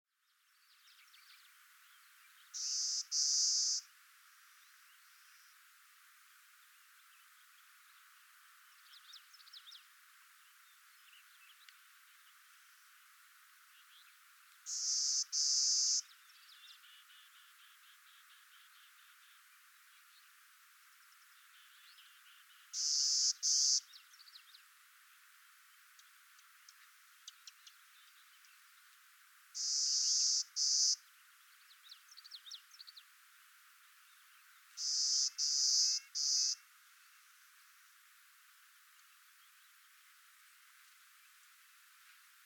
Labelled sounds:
Clay-colored Sparrow (Spizella pallida)
- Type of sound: song
- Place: Canoe Reach, Kinbasket Lake, British Columbia, Canada
- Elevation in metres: 750
- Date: 2014-06-03 10:00